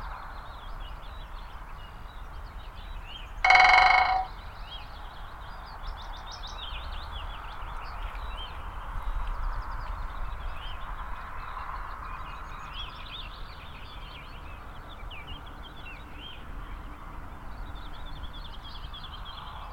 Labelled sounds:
Great Spotted Woodpecker (Dendrocopos major)
- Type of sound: drumming